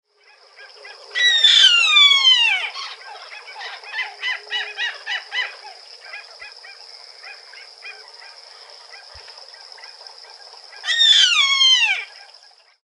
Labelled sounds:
Chimango Caracara (Milvago chimango)
- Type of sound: call
- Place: Saladillo, Buenos Aires, Argentina